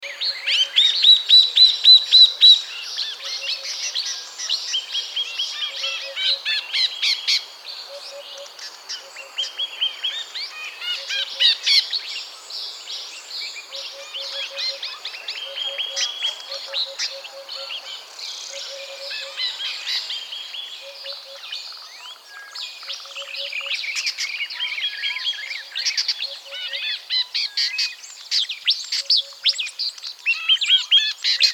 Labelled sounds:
Red-faced Cisticola (Cisticola erythrops)
- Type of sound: song
- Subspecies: sylvia
- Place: PDs Patch, W of Arusha, Arusha Region, Tanzania
- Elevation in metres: 1400
- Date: 2017-11-07 07:24